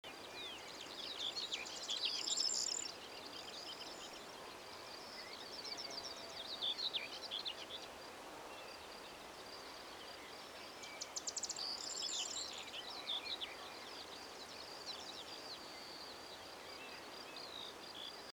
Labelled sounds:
Corn Bunting (Emberiza calandra)
- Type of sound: song
- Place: Inowłódz, Dolina Pilicy, Poland
- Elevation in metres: 180
- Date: 2012-06-09 10:38